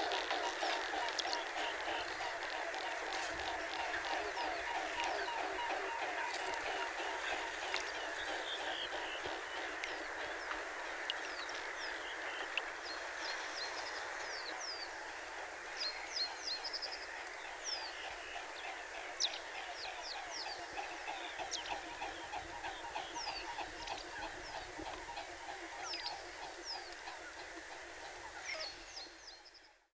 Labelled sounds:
Mute Swan (Cygnus olor)